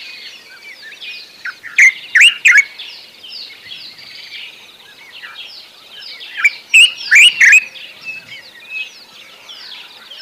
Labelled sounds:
Dark-capped Bulbul (Pycnonotus tricolor)
- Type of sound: song